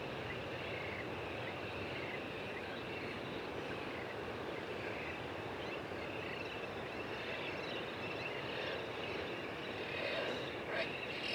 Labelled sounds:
Cassin's Auklet (Ptychoramphus aleuticus)
- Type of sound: song